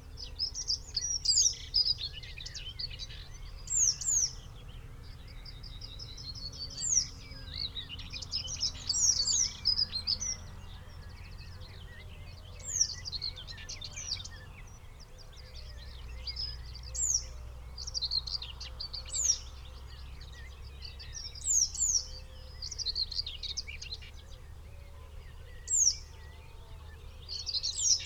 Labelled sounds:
Western Yellow Wagtail (Motacilla flava)